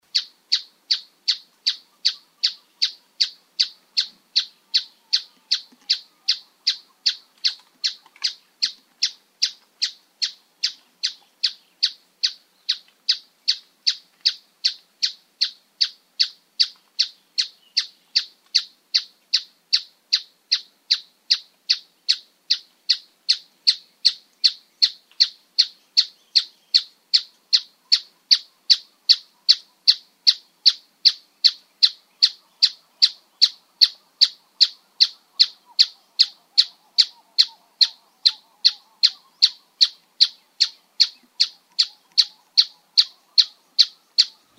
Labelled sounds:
Rock Tapaculo (Scytalopus petrophilus)
- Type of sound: song
- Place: Reserva de Vida Silvestre da Serra de São José, Prados, Minas Gerais, Brazil
- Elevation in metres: 1173
- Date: 2015-08-28 09:00